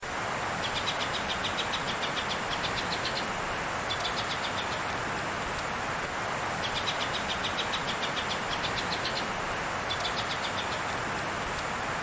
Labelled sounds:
Thick-billed Spiderhunter (Arachnothera crassirostris)
- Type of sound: call
- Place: Sungai Congkak, Selangor, Malaysia
- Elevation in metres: 150
- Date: 2021-10-03 11:30